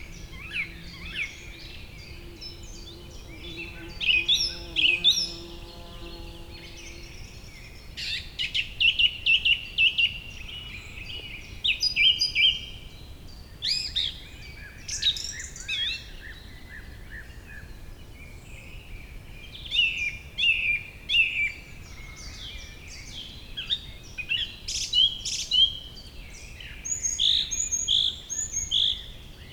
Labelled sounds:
Song Thrush (Turdus philomelos)
- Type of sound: song